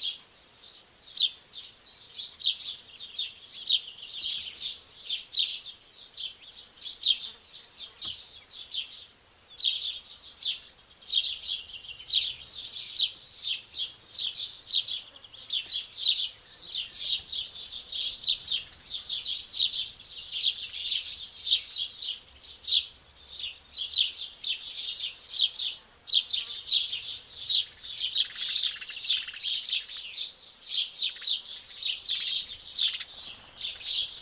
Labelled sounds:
House Sparrow (Passer domesticus)